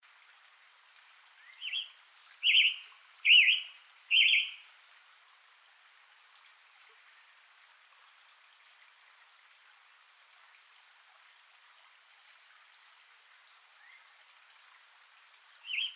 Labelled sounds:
Flame-colored Tanager (Piranga bidentata)
- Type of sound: song
- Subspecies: bidentata
- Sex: male
- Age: adult
- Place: Portal, Arizona, United States
- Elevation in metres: 1400
- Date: 2010-06-13 13:01
- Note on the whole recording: one-year-old male; rare overshoot here; photos and notes as well on eBird